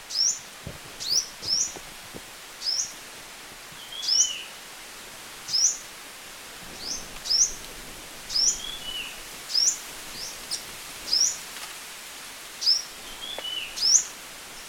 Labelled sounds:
Olive-backed Sunbird (Cinnyris jugularis)
- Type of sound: song
- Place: eBird hotspot: Baan Maka Nature Lodge, Kaeng Krachan, Thailand
- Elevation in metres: 140
- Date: 2020-06-12 12:30
- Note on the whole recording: Recorded with my ZOOM H5 Handy Recorder. High Pass Filter applied with Audacity Recorded on the NATURE TRAIL at at Baan Maka Nature Lodge. I looked at two Crimson Sunbirds while the Olive-backed was singing in the next tree